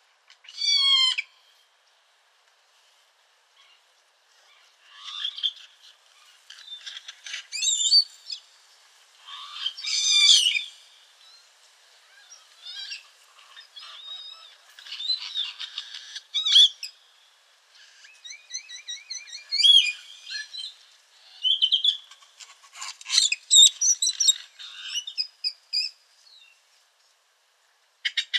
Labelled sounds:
Great-tailed Grackle (Quiscalus mexicanus)